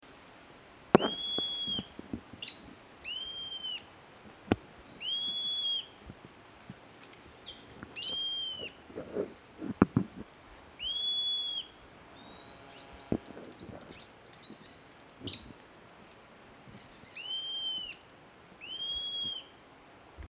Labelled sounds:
Rusty-margined Flycatcher (Myiozetetes cayanensis)
- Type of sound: call, song
- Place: Puerto Hamburgo, Riberalta, Beni, Bolivia
- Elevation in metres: 130
- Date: 2018-07-21 07:00